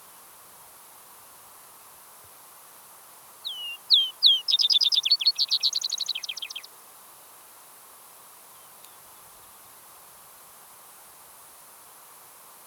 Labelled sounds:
Vesper Sparrow (Pooecetes gramineus)
- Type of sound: song